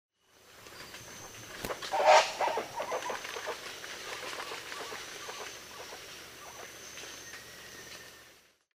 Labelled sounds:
Spix's Guan (Penelope jacquacu)
- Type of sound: Call
- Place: Caño Vitina, Inirida, Guainía, Colombia
- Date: 2021-11-24 05:15